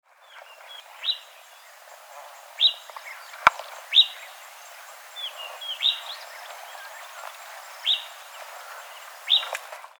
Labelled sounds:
Miombo Wren-Warbler (Calamonastes undosus)
- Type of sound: song
- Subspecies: undosus
- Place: Gwassi Hills (eastern foothills), Nyanza, Kenya
- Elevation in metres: 1300
- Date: 2017-03-26 10:10
- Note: Possibly same individual as in other recording of this species from this site/date